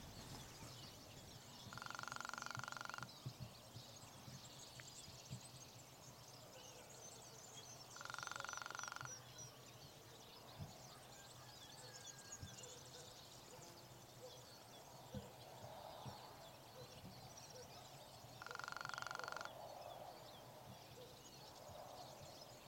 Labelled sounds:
Lesser Spotted Woodpecker (Dryobates minor)
- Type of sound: drumming
- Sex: male
- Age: adult
- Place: Alvega (near Abrantes), Abrantes, Santarém, Portugal
- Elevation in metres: 30
- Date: 2022-03-09 10:30